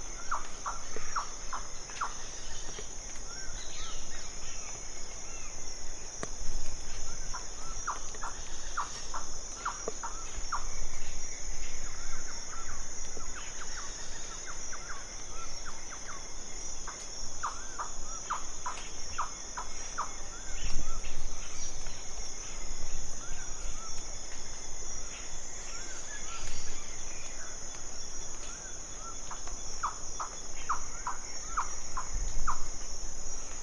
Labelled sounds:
Manu Antbird (Cercomacra manu)
- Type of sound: song